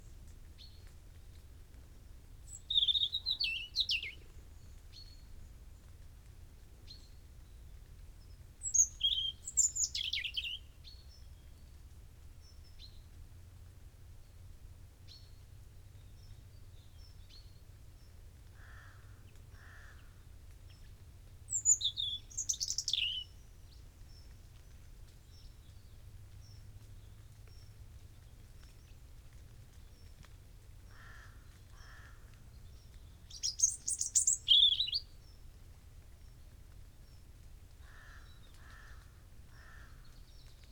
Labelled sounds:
European Robin (Erithacus rubecula)
- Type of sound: song
- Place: Ryedale District (near West Heslerton), North Yorkshire, England, United Kingdom
- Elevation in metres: 170
- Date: 2015-10-07 08:10